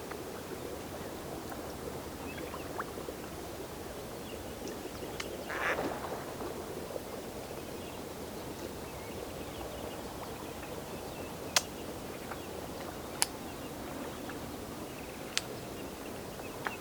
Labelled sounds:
Paddyfield Warbler (Acrocephalus agricola)
- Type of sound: song